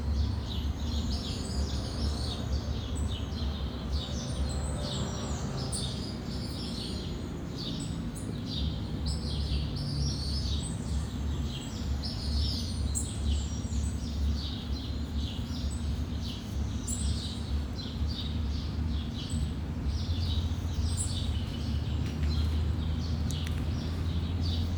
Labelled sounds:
Grey Kingbird (Tyrannus dominicensis)